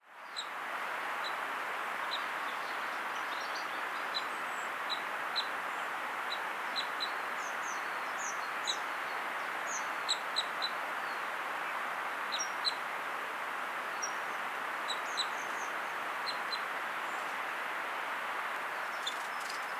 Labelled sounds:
Red Crossbill (Loxia curvirostra)
- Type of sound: flight call
- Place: Kõrgessaare Parish, Hiiumaa, Estonia
- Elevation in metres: 20
- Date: 2021-05-10 07:00
- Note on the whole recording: A flock near drinking site. HPF, NR, strong wind. By J. Rochefort: N5 certainly. And N3, right. Beautiful recording with perfect N5 ECs!!